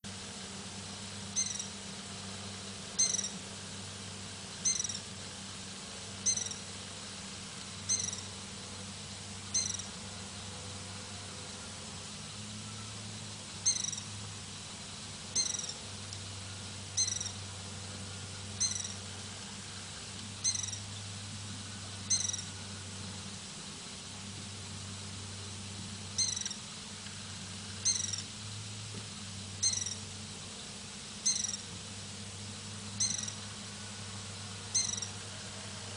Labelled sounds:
Brazilian Ruby (Clytolaema rubricauda)
- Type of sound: song
- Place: Sitio Tomio, Salete, Santa Catarina State, Brazil
- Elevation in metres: 460
- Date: 2011-07-06 15:08